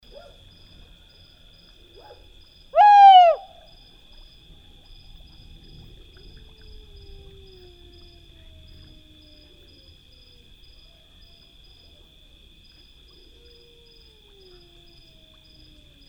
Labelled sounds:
Tawny Owl (Strix aluco)
- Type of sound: song
- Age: adult
- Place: Ervedal, Avis, Portalegre, Portugal
- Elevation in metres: 200
- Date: 2020-11-01 18:30
- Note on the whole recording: Recording with parabolic , this Tawny Owl camped 200m from my house. I can hear it calling every day, from 17:30 and all night up to the morning Editing: High-pass filter, some amplification. Equipment: Olympus LS-12 digital recorder with Wildtronics Mono amplified parabolic